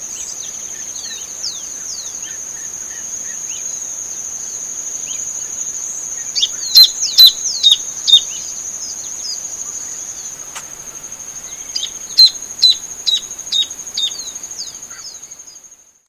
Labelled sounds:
Freckle-breasted Thornbird (Phacellodomus striaticollis)
- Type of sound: song